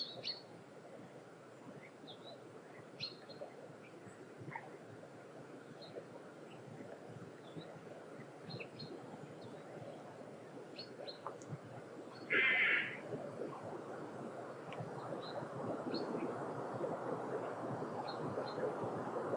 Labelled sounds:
Eurasian Jay (Garrulus glandarius)
- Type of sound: alarm call